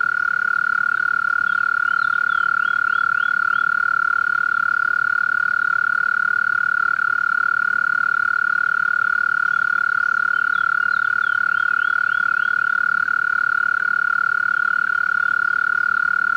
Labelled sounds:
European mole cricket (Gryllotalpa gryllotalpa)
- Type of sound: song